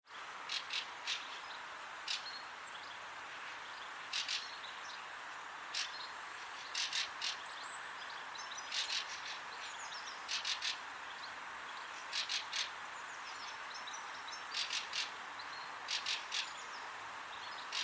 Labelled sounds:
Fieldfare (Turdus pilaris)
- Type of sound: call
- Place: Handschuhsheimer Feld, (near Heidelberg), Baden-Württemberg, Germany
- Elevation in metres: 110
- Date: 2019-02-22 08:48
- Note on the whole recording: Water noise